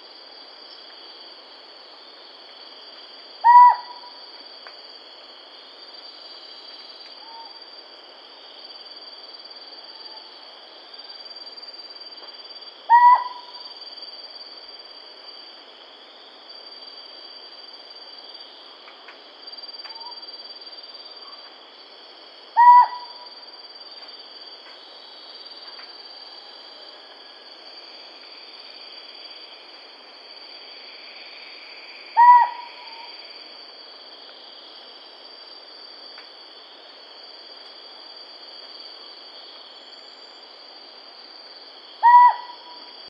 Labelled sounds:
Rinjani Scops Owl (Otus jolandae)
- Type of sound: song